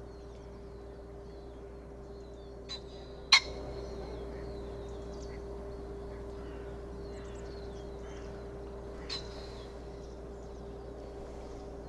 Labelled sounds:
Common Pheasant (Phasianus colchicus)